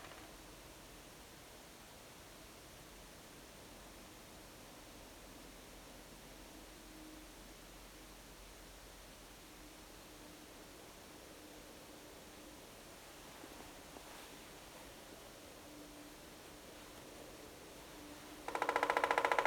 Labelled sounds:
Eurasian Three-toed Woodpecker (Picoides tridactylus)
- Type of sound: drumming